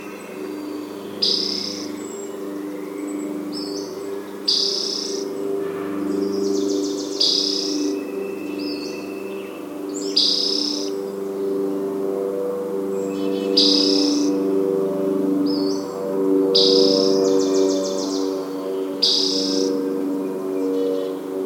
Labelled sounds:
Spotted Towhee (Pipilo maculatus)
- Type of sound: song
- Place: Olympia, Thurston County, Washington, United States
- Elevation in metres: 20
- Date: 2019-05-01 08:36